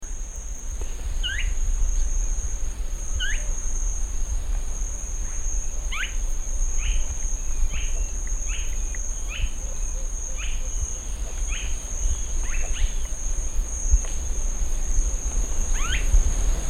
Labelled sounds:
Palau Cicadabird (Edolisoma monacha)
- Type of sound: call
- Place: Ngarmeduu Bay Conservation Area, Koror, Palau
- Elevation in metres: 10